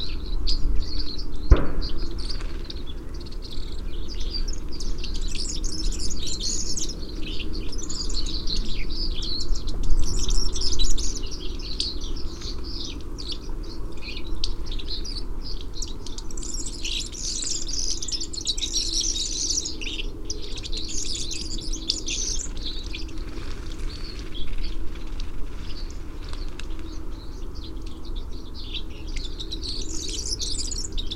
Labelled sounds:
Corn Bunting (Emberiza calandra)